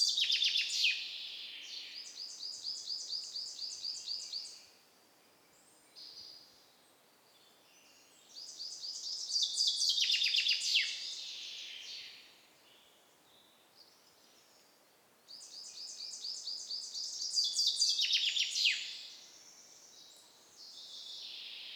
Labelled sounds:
Common Chaffinch (Fringilla coelebs)
- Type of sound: song